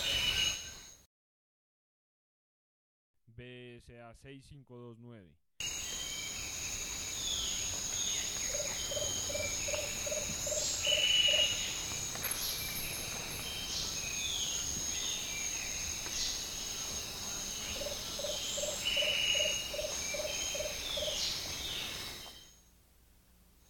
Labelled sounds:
Lemon-throated Barbet (Eubucco richardsoni)